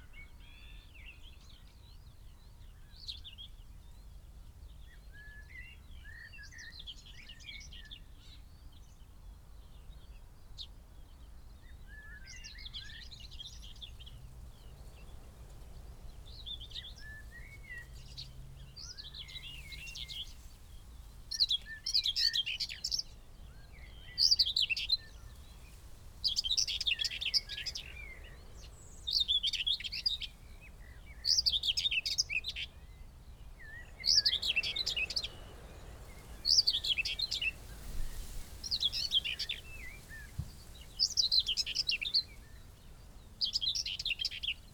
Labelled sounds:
Common Whitethroat (Curruca communis)
- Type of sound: song